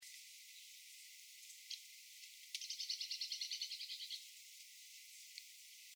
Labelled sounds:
Ladder-backed Woodpecker (Dryobates scalaris)
- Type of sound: call
- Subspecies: cactophilus
- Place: Maricopa County, Arizona, United States
- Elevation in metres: 600
- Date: 2019-09-14 08:41